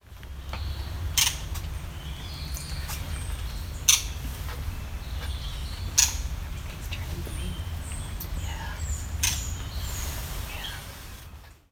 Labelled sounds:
Lineated Foliage-gleaner (Syndactyla subalaris)
- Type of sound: call
- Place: Sachatamia lodge, Pichincha, Ecuador
- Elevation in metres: 1800
- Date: 2019-01-16 06:30